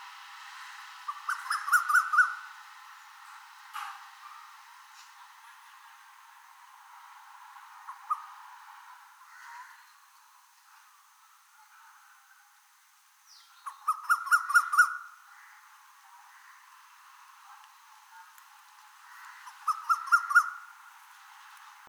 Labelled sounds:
Asian Koel (Eudynamys scolopaceus)